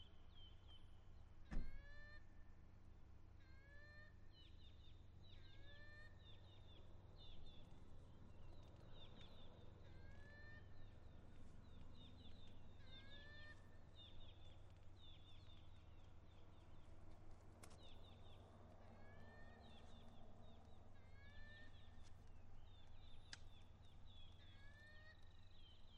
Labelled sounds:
Hooded Mountain Toucan (Andigena cucullata)
- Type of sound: call